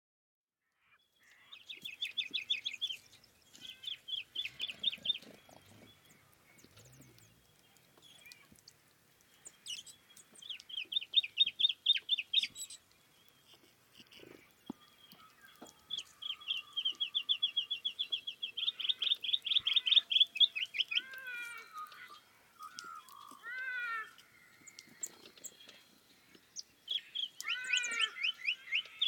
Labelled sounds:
Jacky Winter (Microeca fascinans)
- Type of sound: song
- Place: Glen Davis, New South Wales, Australia
- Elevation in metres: 280
- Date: 2013-07-12 19:30